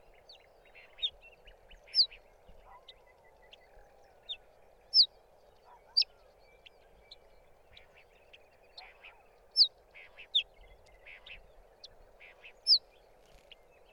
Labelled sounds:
Ortolan Bunting (Emberiza hortulana)